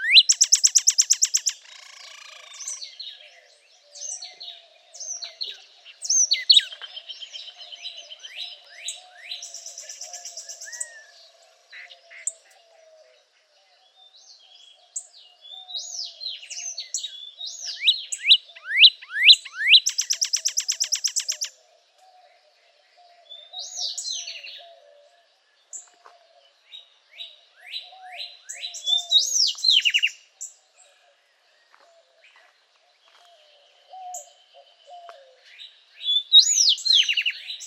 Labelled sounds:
Northern Cardinal (Cardinalis cardinalis)